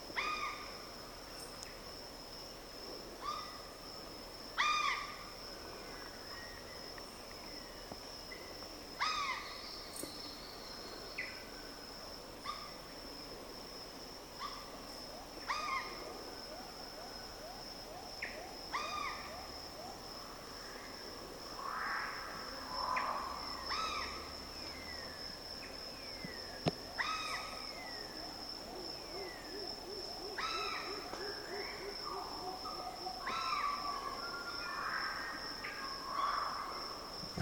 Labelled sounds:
Grey Crow (Corvus tristis)
- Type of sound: call